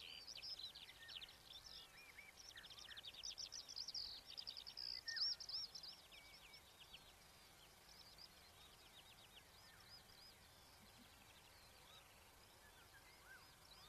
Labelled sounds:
Common Redshank (Tringa totanus)